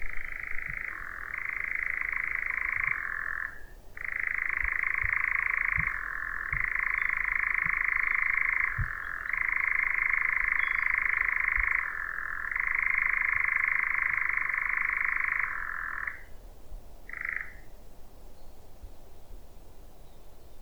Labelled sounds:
European Nightjar (Caprimulgus europaeus)
- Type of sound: song
- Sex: male
- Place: Puszcza Bydgoska, Nadleśnictwo Solec Kujawski, Poland
- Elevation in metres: 80
- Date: 2023-06-12 21:30